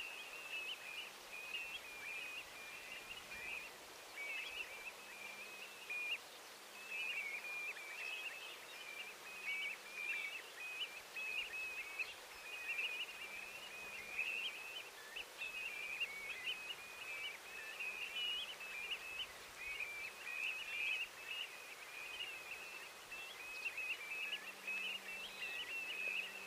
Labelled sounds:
Common Ringed Plover (Charadrius hiaticula)